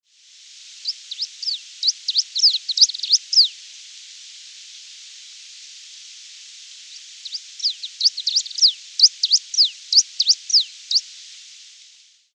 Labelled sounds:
Black-and-rufous Warbling Finch (Poospiza nigrorufa)
- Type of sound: song
- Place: Caracoles, Maldonado, Uruguay
- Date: 2003-08-20